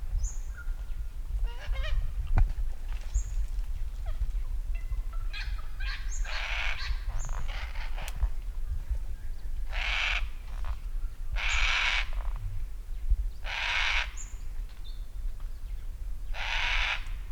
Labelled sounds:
Yellow-tailed Black Cockatoo (Zanda funerea)
- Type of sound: call